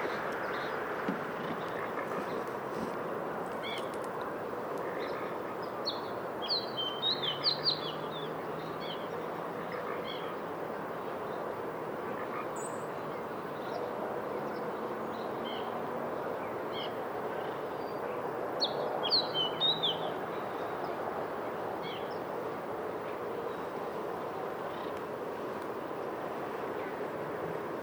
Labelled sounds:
Sooty Fox Sparrow (Passerella unalaschcensis)
- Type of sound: song